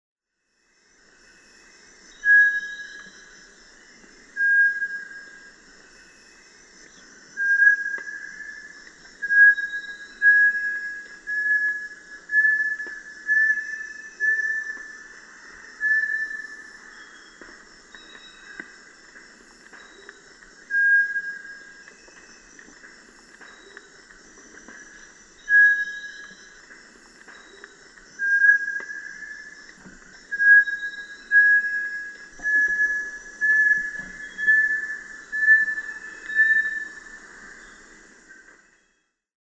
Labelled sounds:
Bartlett's Tinamou (Crypturellus bartletti)
- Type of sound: song
- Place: Sucumbíos: 'La Selva Jungle Lodge', n bank Río Napo, Ecuador
- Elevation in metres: 220